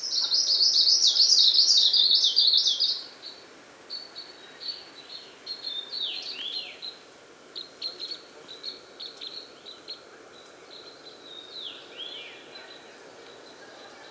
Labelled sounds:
Red Crossbill (Loxia curvirostra)
- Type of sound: flight call
- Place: Road to Teplie Ozera, Irkutsk Oblast, Russian Federation
- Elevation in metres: 480
- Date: 2019-06-20 05:00